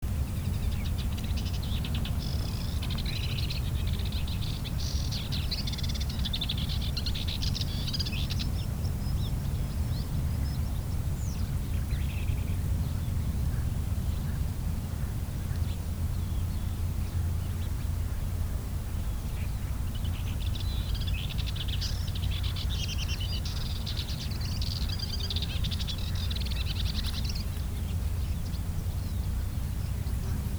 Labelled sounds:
Sykes's Warbler (Iduna rama)
- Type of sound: song
- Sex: male
- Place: Karaulbazar District, Bukhara Province, Uzbekistan
- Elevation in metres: 220
- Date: 2014-05-08 06:30